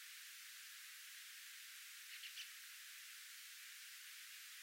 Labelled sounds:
Ring Ouzel (Turdus torquatus)
- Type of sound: flight call, nocturnal flight call
- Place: Overijse Abstraat (near Overijse), Brabant Flamand, Région Flamande, Belgium
- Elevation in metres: 60
- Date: 2020-10-15 04:30